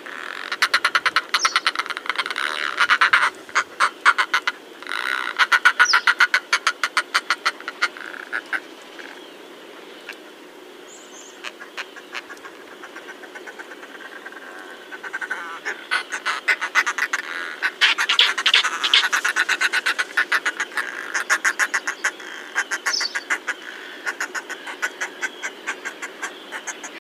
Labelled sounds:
Northern Fulmar (Fulmarus glacialis)
- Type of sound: call